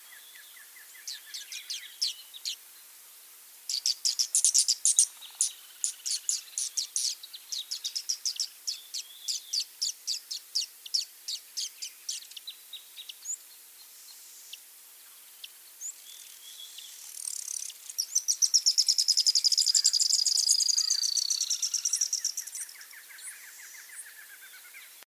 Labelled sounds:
Short-billed Canastero (Asthenes baeri)